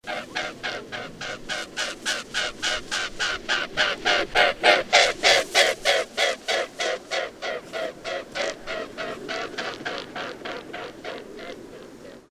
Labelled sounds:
Mute Swan (Cygnus olor)
- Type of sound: flight call, wings
- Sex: male
- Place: Gmina Pokrzywnica (near Burlaki), pułtuski, mazowieckie, Poland
- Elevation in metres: 80
- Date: 2016-03-05 15:00